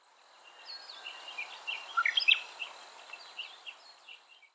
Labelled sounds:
Manchurian Bush Warbler (Horornis canturians)
- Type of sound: song
- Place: Vang Vieng (fields west), Vientiane Province, Laos
- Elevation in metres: 240
- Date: 2021-02-28 07:30
- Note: Heard singing several times from dense bushes on edge of farmland and light forest, but only recorded one strophe, without introductory notes